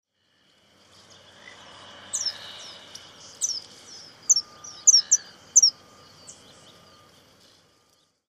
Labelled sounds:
Star Finch (Bathilda ruficauda)
- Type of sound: call
- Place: Sewage Treatment Plant, Exmouth, Australia
- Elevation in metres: 5
- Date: 2012-05-22 07:47
- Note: Calls of a flock at waterhole. Recording equipment: Telinga Pro 7 Stereo Dat mic, sound devices 702